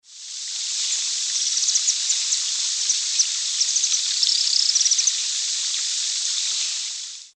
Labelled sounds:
Olrog's Cinclodes (Cinclodes olrogi)
- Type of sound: song
- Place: Quebrada del Condorito, Cordoba, Argentina
- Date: 2007-05-31